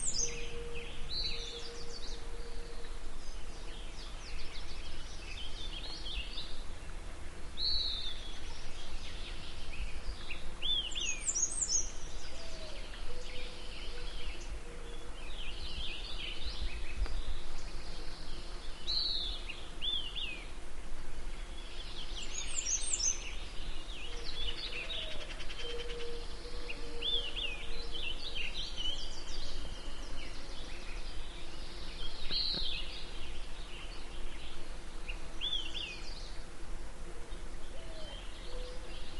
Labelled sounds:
American Redstart (Setophaga ruticilla)
- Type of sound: song